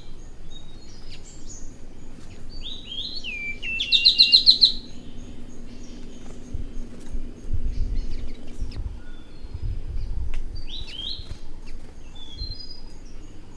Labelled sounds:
Scaly-crowned Babbler (Malacopteron cinereum)